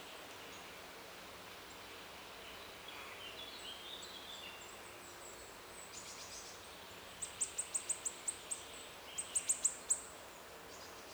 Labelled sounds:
Wood Warbler (Phylloscopus sibilatrix)
- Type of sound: song